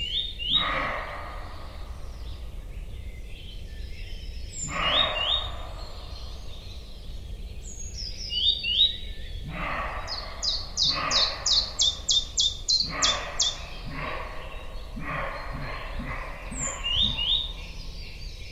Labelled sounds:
Common Chiffchaff (Phylloscopus collybita)
- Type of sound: song